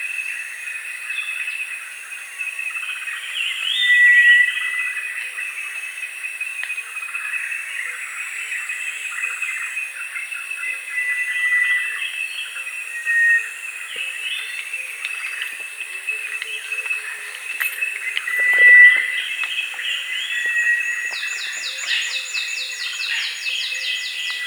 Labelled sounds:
Brown Illadopsis (Illadopsis fulvescens)
- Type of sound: song